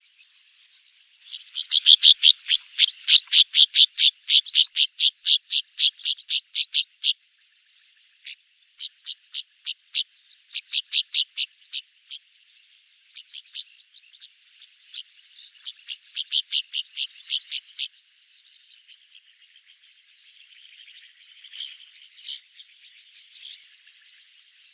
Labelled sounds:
Rosy Starling (Pastor roseus)
- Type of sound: alarm call
- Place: Mahmudia, Județul Tulcea, Romania
- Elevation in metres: 50
- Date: 2014-06-23 17:30